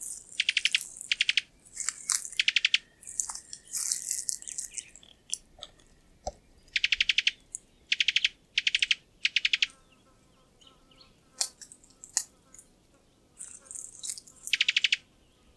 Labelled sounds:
Cuban Tody (Todus multicolor)
- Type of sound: song